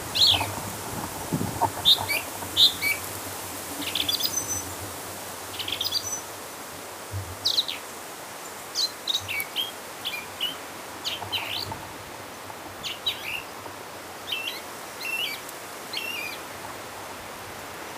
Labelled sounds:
Song Thrush (Turdus philomelos)
- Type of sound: song